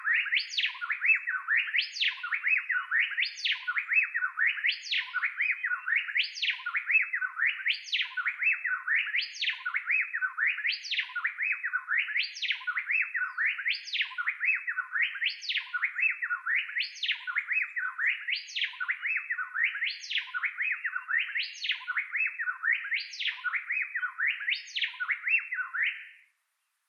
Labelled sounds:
Plain-tailed Wren (Pheugopedius euophrys)
- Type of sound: duet
- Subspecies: euophrys
- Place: Calacali (near Quito), Distrito Metropolitano de Quito, Pichincha, Ecuador
- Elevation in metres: 3000
- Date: 2016-01-26 08:00